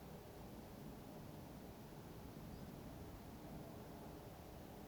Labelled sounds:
Common Sandpiper (Actitis hypoleucos)
- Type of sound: nocturnal flight call
- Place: Great Britain (near Ashton-in-Makerfield), Greater Manchester, England, United Kingdom
- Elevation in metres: 50
- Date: 2021-05-03 02:54
- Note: recorded on unattended Olympus LS-P4 recorder in suburban garden